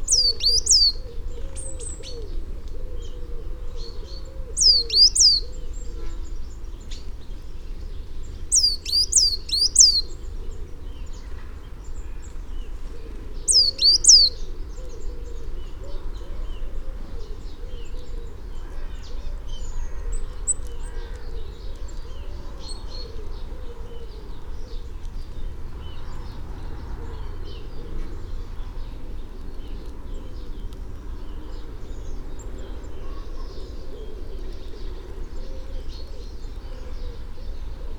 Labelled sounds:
Coal Tit (Periparus ater)
- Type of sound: call